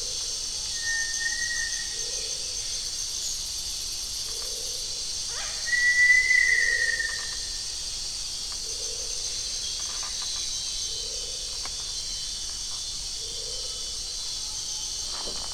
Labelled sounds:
Little Tinamou (Crypturellus soui)
- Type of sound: song